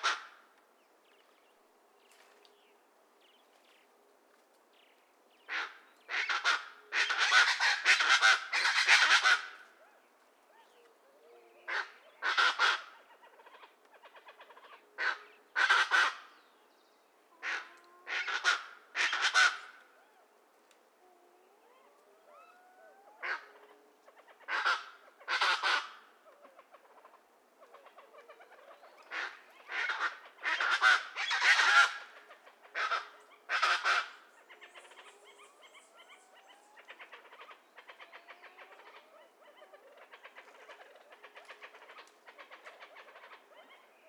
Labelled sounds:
Chaco Chachalaca (Ortalis canicollis)